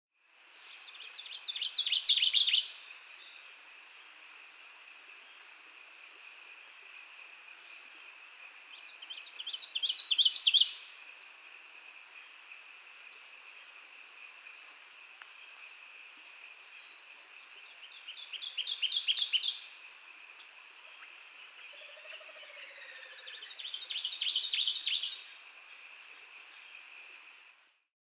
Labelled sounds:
Laura's Woodland Warbler (Phylloscopus laurae)
- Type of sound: song
- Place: Mutinondo Wilderness area, Northern Province, Zambia
- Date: 2017-12-14 05:30